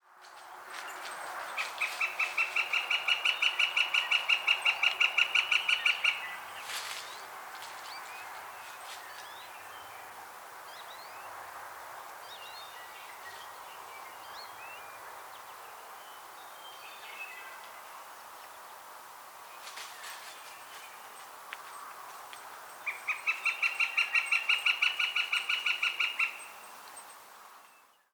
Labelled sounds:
Northern Flicker (Colaptes auratus)
- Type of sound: song
- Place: Crow Valley, Weld County, Colorado, United States
- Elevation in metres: 1500
- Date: 2017-03-30 2:15